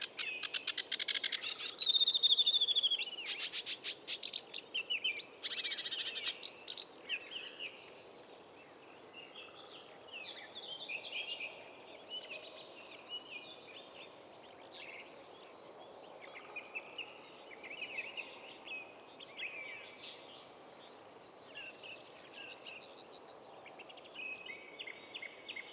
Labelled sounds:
Sedge Warbler (Acrocephalus schoenobaenus)
- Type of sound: song